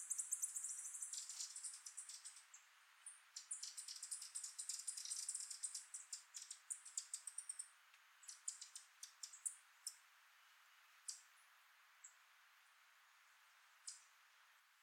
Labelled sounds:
Ashy-throated Bush Tanager (Chlorospingus canigularis)
- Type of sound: song